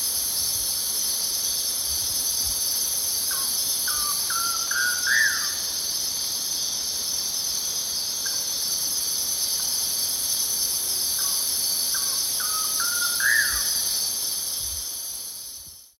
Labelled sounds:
Choco Poorwill (Nyctiphrynus rosenbergi)
- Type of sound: song